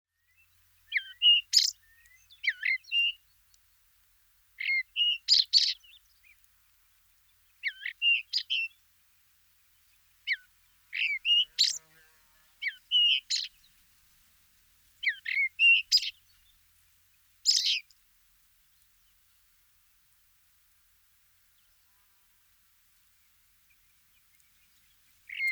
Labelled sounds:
Whinchat (Saxicola rubetra)
- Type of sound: song, subsong, wings
- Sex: male
- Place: Biebrza and Narew Valley, Poland
- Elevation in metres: 110
- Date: 2020-05-12 05:00